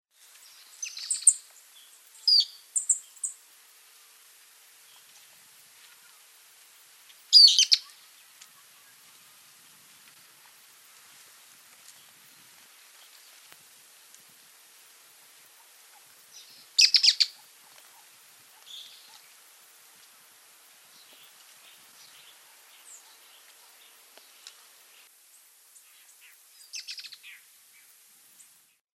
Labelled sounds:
Tumbesian Tyrannulet (Phaeomyias tumbezana)
- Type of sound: call
- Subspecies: tumbezana
- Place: Quebrada Limon, Lambayeque, Peru
- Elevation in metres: 280
- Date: 2003-08-13 12:00